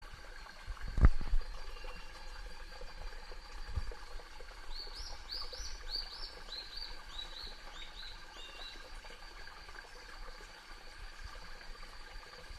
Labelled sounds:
Spot-backed Antbird (Hylophylax naevius)
- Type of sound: song
- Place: Quebrada Mishquiyacu, Moyobamba, San Martin, Peru
- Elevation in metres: 1000
- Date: 2008-09-04